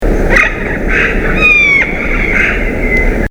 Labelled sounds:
Vinaceous-breasted Amazon (Amazona vinacea)
- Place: Parque Provincial Cruce Caballero, Argentina
- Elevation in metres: 600
- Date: 2010-10-29 18:00
- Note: descending call made during aggressive interaction with conspecifics